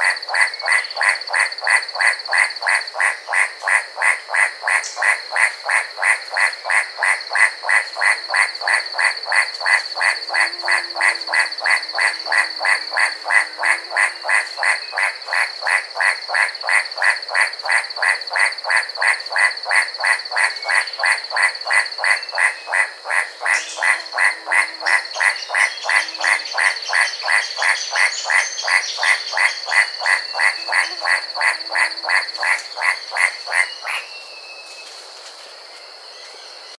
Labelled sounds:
White-striped Forest Rail (Rallicula leucospila)
- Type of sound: song